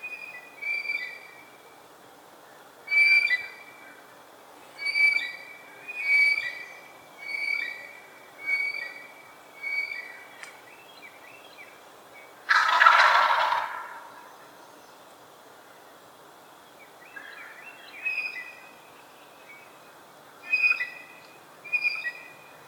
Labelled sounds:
Wild Turkey (Meleagris gallopavo)